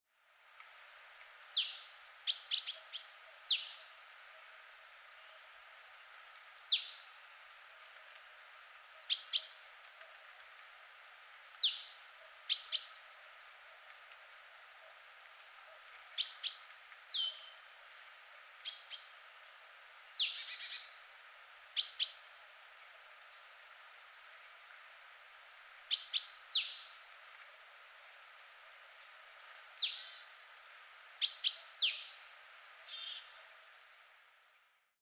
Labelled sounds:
Great Tit (Parus major)
- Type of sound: call, imitation
- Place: Gmina Iłowo-Osada (near Iłowo-Osada), Działdowo County, Warmian-Masurian Voivodeship, Poland
- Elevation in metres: 140
- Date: 2013-12-29 11:30
- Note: Habitat: wet deciduous forest